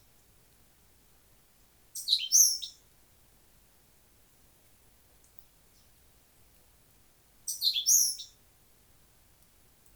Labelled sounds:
Orange-billed Nightingale-Thrush (Catharus aurantiirostris)
- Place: Los Corralitos, San Cristóbal de las Casas, Chiapas, Mexico
- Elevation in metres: 2000
- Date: 2021-07-09 09:30